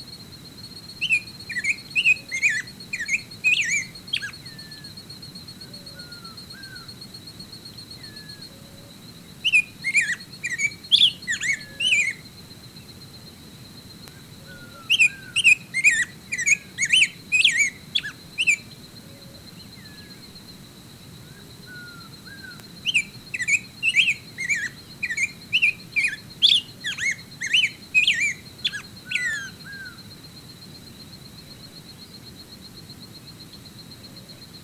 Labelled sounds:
Golden Grosbeak (Pheucticus chrysogaster)
- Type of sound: song